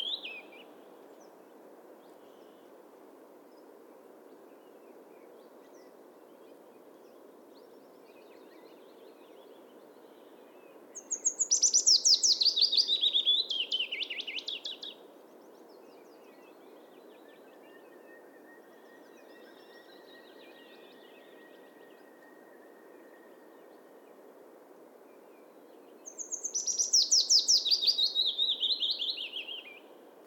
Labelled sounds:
Willow Warbler (Phylloscopus trochilus)
- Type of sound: song